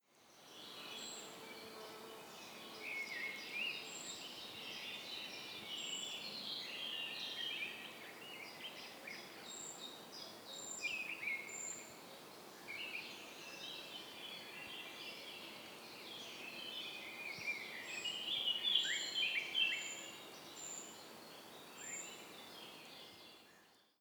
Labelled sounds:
Eurasian Treecreeper (Certhia familiaris)
- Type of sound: call
- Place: Sénaillac-Latronquière, Lot, Occitanie, France
- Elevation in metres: 700
- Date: 2019-06-09 19:20